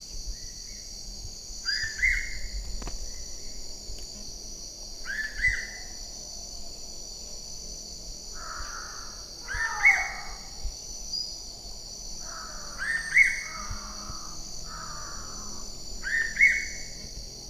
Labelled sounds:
Ornate Pitta (Pitta concinna)
- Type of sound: song
- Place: Apui, Alor, Indonesia
- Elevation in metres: 750
- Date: 2016-10-19 17:30